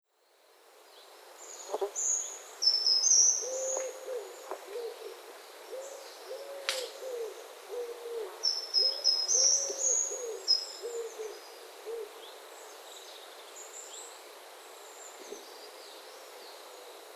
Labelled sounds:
Short-toed Treecreeper (Certhia brachydactyla)
- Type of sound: call, song
- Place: Naturpark Stromberg-Heuchelberg, Baden-Württemberg, Germany
- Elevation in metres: 360
- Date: 2014-09-07